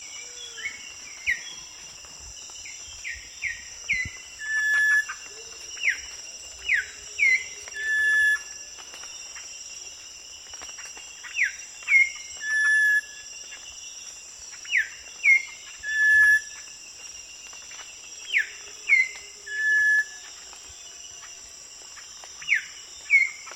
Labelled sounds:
Brown Illadopsis (Illadopsis fulvescens)
- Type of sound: song
- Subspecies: gularis
- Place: Parc National de la Forêt de Taï, Ivory Coast
- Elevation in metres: 130
- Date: 2018-04-15 07:30